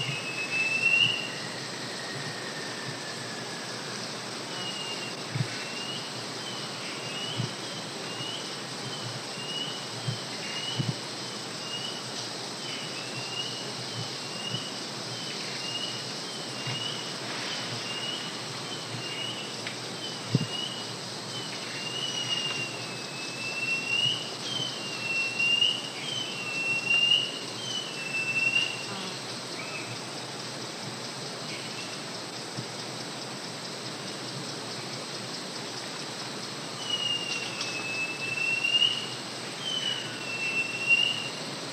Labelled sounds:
Cinereous Mourner (Laniocera hypopyrra)
- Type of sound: song